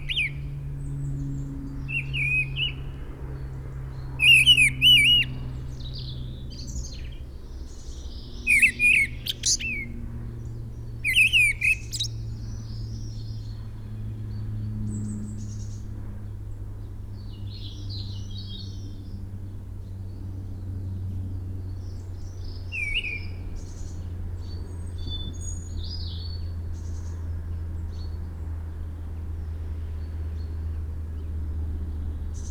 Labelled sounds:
Mistle Thrush (Turdus viscivorus)
- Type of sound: song